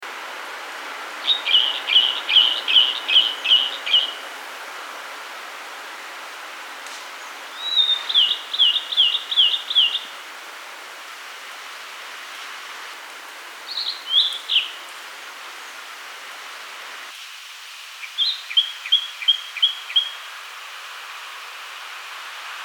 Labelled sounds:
Zappey's Flycatcher (Cyanoptila cumatilis)
- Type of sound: song
- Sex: male
- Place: nr Xiaolongmen Nat Forest Park, Beijing, Beijing Shi, China
- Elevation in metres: 1100
- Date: 2016-05-21 16:02